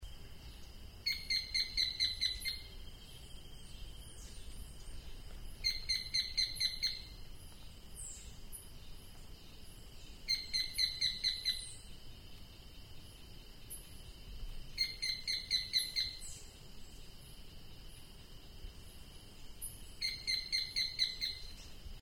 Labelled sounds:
Western Woodhaunter (Automolus virgatus)
- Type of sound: call
- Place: RNA Arrierito Antioqueno, Anori, Antioquia, Colombia
- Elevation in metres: 1700
- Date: 2011-07-24 10:00